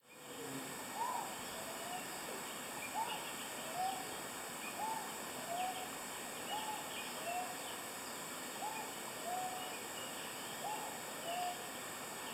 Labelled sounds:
MacKinlay's Cuckoo-Dove (Macropygia mackinlayi)
- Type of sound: call
- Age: adult
- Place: Nusemetu conservation area, Vanuatu
- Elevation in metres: 240
- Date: 2020-11-07 15:20